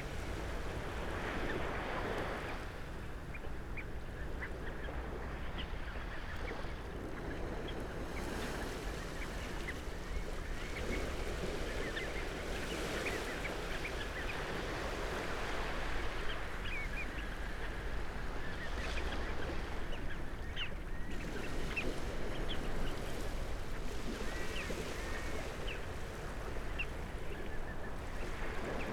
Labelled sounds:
Ruddy Turnstone (Arenaria interpres)
- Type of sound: call